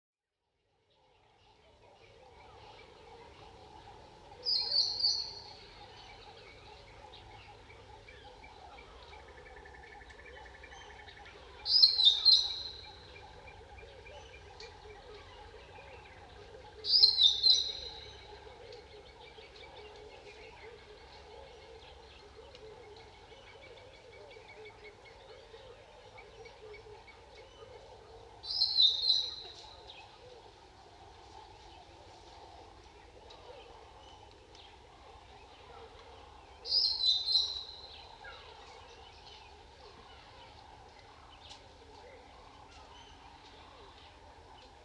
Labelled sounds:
Meyer's Parrot (Poicephalus meyeri)
- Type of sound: call
- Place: Limpopo River, Botswana
- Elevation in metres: 550
- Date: 2023-09-06 07:00